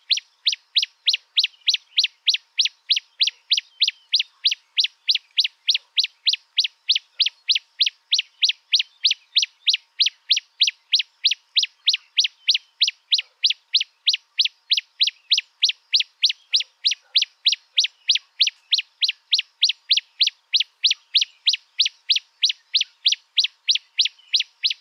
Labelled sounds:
Common Tailorbird (Orthotomus sutorius)
- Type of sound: song